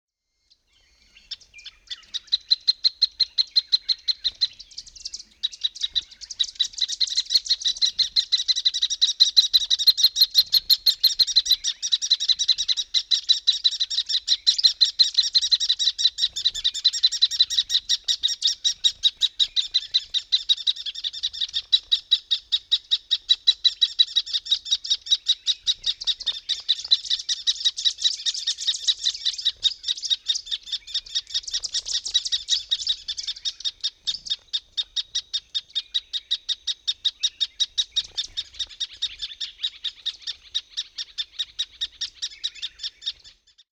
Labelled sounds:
Bar-throated Apalis (Apalis thoracica)
- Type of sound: alarm call
- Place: Makhado Local Municipality (near Louis Trichardt), Vhembe District Municipality, Limpopo, South Africa
- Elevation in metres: 1100
- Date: 2023-09-02 16:30